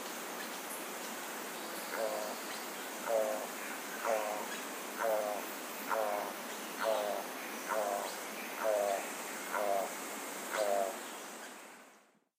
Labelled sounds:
Spot-billed Toucanet (Selenidera maculirostris)
- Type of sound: song
- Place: Green Trail, Reserva Ecológica de Guapiaçu, RJ, Brazil
- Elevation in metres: 170
- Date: 2015-08-28 10:00